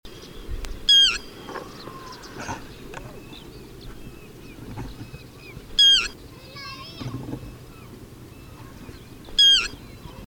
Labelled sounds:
Yellow-wattled Lapwing (Vanellus malabaricus)
- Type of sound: call
- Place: saldi pond, India
- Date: 2012-02-17